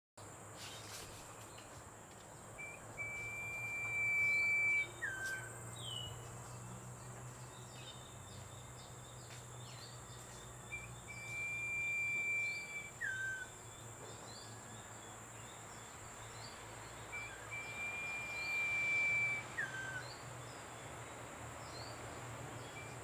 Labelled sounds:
Common Iora (Aegithina tiphia)
- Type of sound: song
- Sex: male
- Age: adult
- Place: Sungei Buloh Wetlands Reserve - Visitors Centre, Singapore
- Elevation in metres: 0
- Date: 2022-03-05 15:00
- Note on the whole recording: The male iora perched for about 5 minutes on the lower branch of a tree above the walkway, and was calling continuously